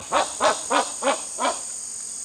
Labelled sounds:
Rufescent Tiger Heron (Tigrisoma lineatum)
- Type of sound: call
- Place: Pantanal, Porto Jofre area, Mato Grosso, Brazil
- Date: 2005-07-28 16:00
- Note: ID certainty 100%. (Archiv. tape 376 side B track 34 seq. A)